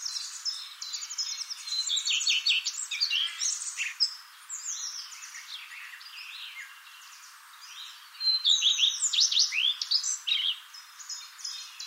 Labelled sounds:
Common Redstart (Phoenicurus phoenicurus)
- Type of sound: song